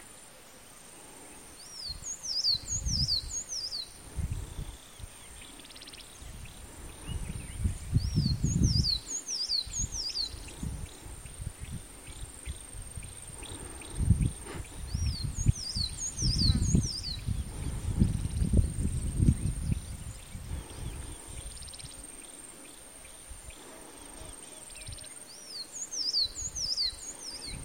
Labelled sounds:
Cabanis's Bunting (Emberiza cabanisi)
- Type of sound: song
- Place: Choma, Southern, Zambia
- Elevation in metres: 1400
- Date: 2015-02-02 16:30
- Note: A single male bird recorded singing at the top of a large dead tree in the late afternoon. The call has not been altered in any way